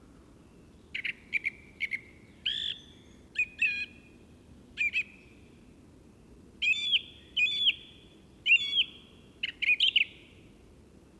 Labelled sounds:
Song Thrush (Turdus philomelos)
- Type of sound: song